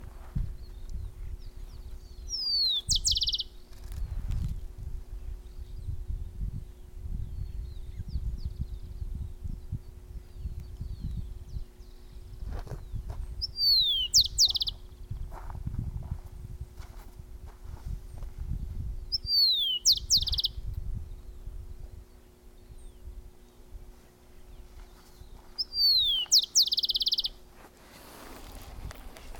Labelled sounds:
Rufous-collared Sparrow (Zonotrichia capensis)
- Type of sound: song
- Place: Volcan Irazu National Park, Costa Rica
- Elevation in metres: 3400
- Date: 2019-03-10 06:00
- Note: ss assumed